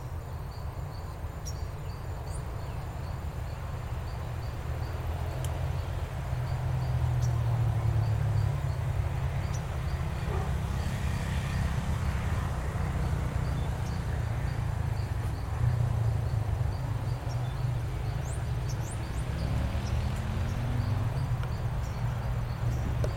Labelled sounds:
Silver-beaked Tanager (Ramphocelus carbo)
- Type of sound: call